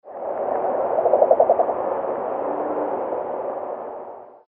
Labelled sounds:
Stripe-backed Bittern (Ixobrychus involucris)
- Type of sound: song
- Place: Puente Barral, Saladillo, Buenos Aires, Argentina
- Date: 2001-10-24